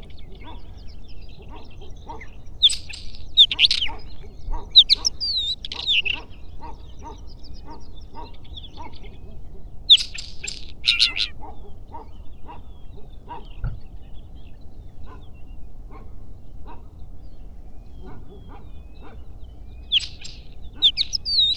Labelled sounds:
Isabelline Wheatear (Oenanthe isabellina)